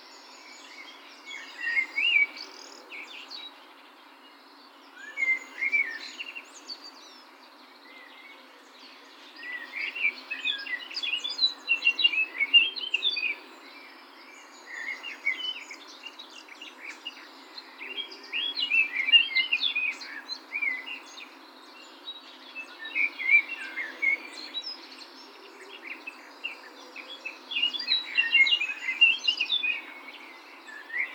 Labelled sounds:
Common Blackbird (Turdus merula)